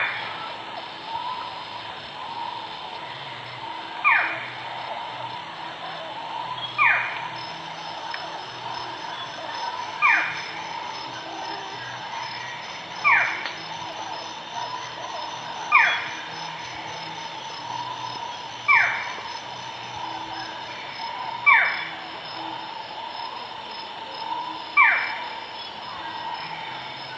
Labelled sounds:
Barred Forest Falcon (Micrastur ruficollis)
- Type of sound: song